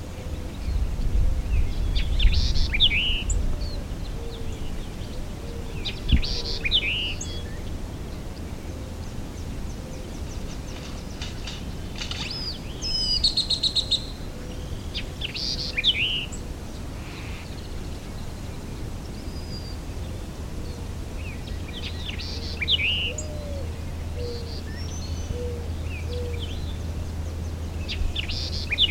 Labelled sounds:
White-eyed Vireo (Vireo griseus)
- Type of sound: song